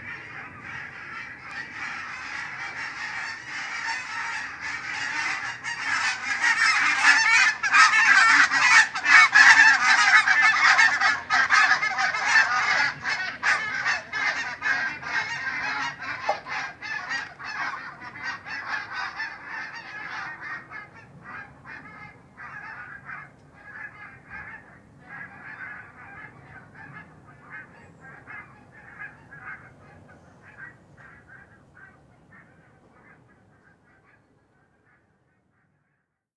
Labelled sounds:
Barnacle Goose (Branta leucopsis)
- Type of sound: flight call